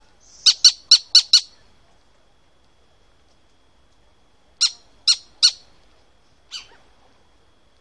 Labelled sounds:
Little Owl (Athene noctua)
- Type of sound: alarm call
- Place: Área Metropolitana de Sevilla (near La Puebla del Río), Sevilla, Andalucía, Spain
- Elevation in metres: 10
- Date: 2015-05-28 22:00
- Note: Alarm call of the little owl who was next to their chicks, just when it saw me. It was recorded in the riverbank vegetation of Guadalquivir near Coria del Río